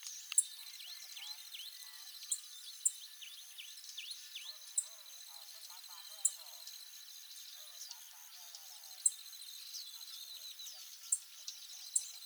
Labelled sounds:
Black-faced Bunting (Emberiza spodocephala)
- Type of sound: call